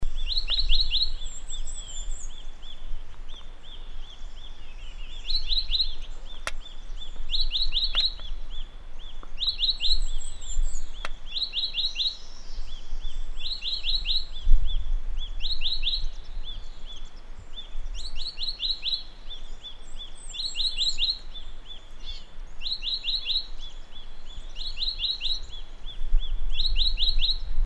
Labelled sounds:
Green Shrike-babbler (Pteruthius xanthochlorus)
- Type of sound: call
- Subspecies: xanthochlorus
- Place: Eaglenest Wildlife Sanctuary, Arunachal Pradesh, India
- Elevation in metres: 2600
- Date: 2011-04-22 11:20